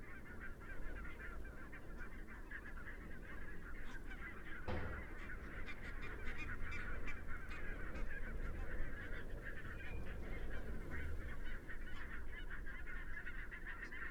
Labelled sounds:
Barnacle Goose (Branta leucopsis)